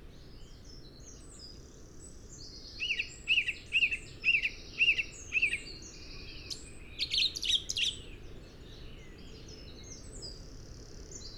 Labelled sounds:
Song Thrush (Turdus philomelos)
- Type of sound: song